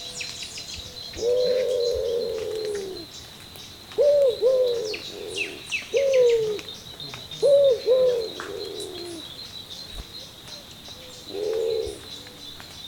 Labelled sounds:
Scaly-naped Pigeon (Patagioenas squamosa)
- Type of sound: Song
- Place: Zapotén, Independencia, Dominican Republic
- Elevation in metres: 1400
- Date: 2012-03-19